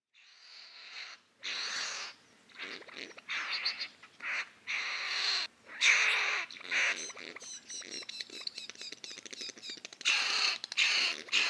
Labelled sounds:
Spotted Bowerbird (Chlamydera maculata)
- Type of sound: call, song
- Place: Bowra Station, near Cunnamulla, Queensland, Australia
- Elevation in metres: 200
- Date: 2015-10-15 08:30
- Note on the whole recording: Two birds at bower with clicking, buzzing and some other calls